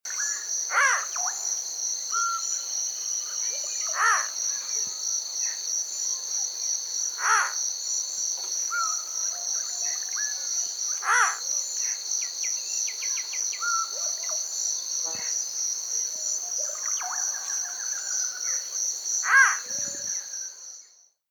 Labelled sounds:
Barred Antshrike (Thamnophilus doliatus)
- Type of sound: call
- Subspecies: radiatus
- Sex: male
- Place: Reserva Natural Palmarí, Rio Javarí, AM, Brazil
- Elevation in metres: 80
- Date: 2018-08-21 17:00